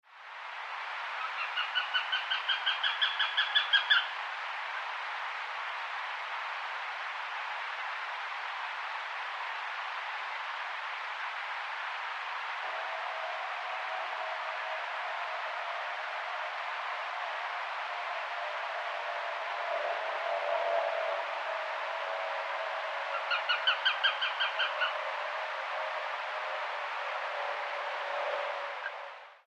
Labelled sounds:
Eurasian Sparrowhawk (Accipiter nisus)
- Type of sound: alarm call
- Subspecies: nisus
- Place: Old Woking, Surrey, England, United Kingdom
- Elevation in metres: 20
- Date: 2009-01-02 16:30
- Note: Calls in reaction to me or Carrion Crows nearby, a presumed male